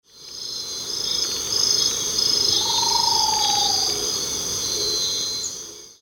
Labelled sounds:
Choco Screech Owl (Megascops centralis)
- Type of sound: song
- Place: Esmeraldas: 2.7 km SSE Alto Tambo, Ecuador
- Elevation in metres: 835